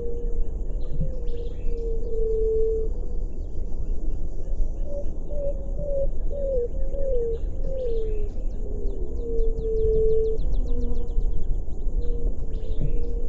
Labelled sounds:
Greater Roadrunner (Geococcyx californianus)
- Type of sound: song